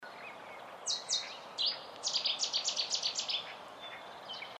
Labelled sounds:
Cetti's Warbler (Cettia cetti)
- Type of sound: song
- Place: parque del alamillo, sevilla, andalucía, Spain
- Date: 2015-04-15